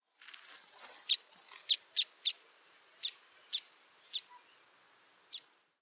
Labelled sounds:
Pechora Pipit (Anthus gustavi)
- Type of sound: flight call
- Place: Træna, Norway
- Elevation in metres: 0
- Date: 2017-09-24 13:00
- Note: Flushed bird